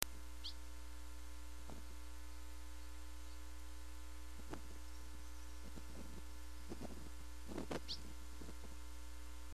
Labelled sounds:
Ultramarine Grosbeak (Cyanoloxia brissonii)
- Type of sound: call
- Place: Praia do Gamela, Sirinhaem, Pernambuco, Brazil
- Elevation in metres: 0
- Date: 2010-02-16 7:05